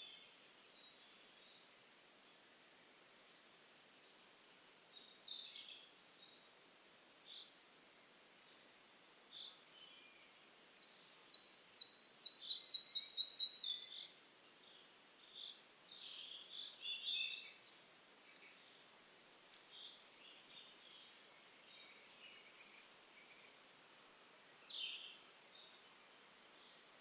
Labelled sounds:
Red-breasted Flycatcher (Ficedula parva)
- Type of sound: song